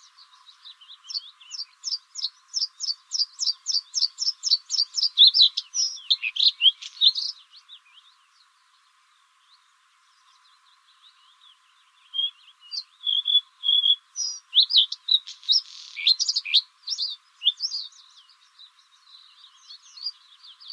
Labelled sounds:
Bluethroat (Luscinia svecica)
- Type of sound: song